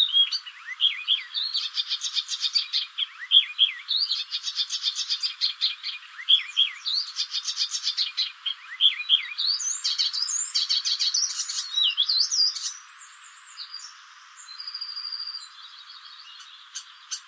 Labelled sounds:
Icterine Warbler (Hippolais icterina)
- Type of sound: song